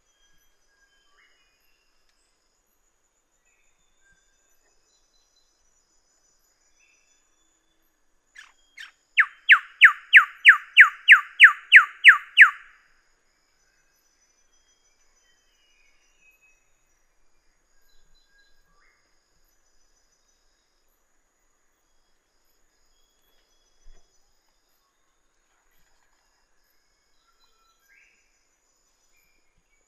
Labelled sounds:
Wilson's Bird-of-paradise (Diphyllodes respublica)
- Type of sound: song?